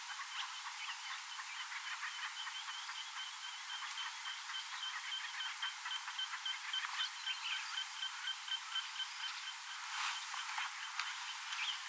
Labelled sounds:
Nubian Woodpecker (Campethera nubica)
- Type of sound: song
- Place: Babati, Manyara Region, Tanzania
- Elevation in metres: 1200
- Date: 2018-06-13 18:30
- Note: In the parc, near the lodge